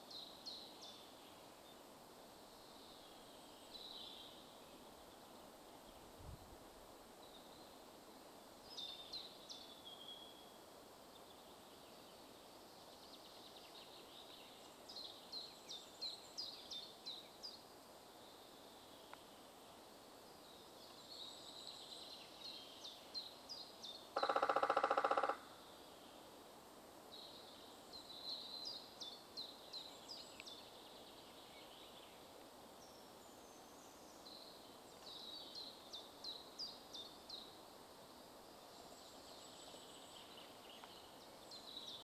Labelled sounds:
Eurasian Three-toed Woodpecker (Picoides tridactylus)
- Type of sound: drumming